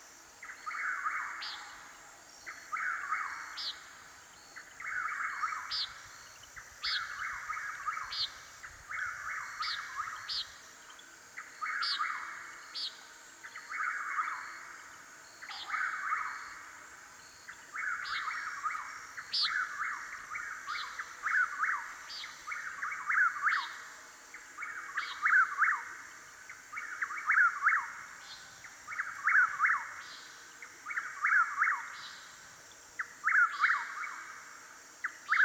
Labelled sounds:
Chuck-will's-widow (Antrostomus carolinensis)
- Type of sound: song